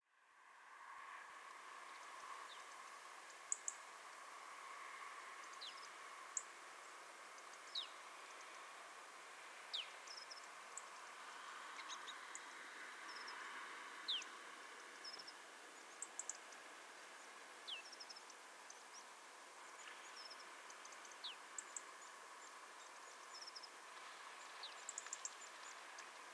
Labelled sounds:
Lapland Longspur (Calcarius lapponicus)
- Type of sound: call, flight call
- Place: De Cocksdorp, Texel, North Holland, Netherlands
- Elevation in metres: 10
- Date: 2020-11-07 9:58